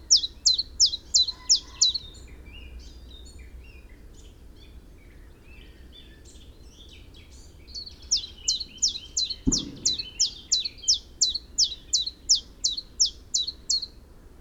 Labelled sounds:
Common Chiffchaff (Phylloscopus collybita)
- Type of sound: song